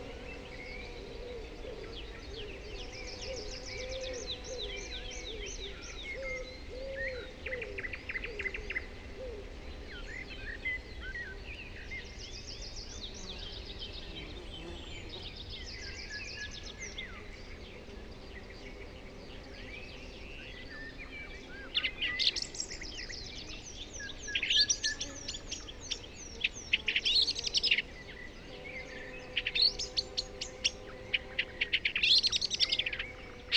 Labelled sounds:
Red-backed Shrike (Lanius collurio)
- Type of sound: song